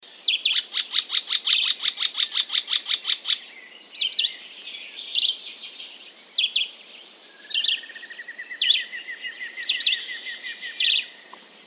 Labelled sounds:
Dot-fronted Woodpecker (Veniliornis frontalis)
- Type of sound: song
- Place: Calilegua NP, Jujuy, Argentina
- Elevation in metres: 890
- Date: 2006-12-09 07:15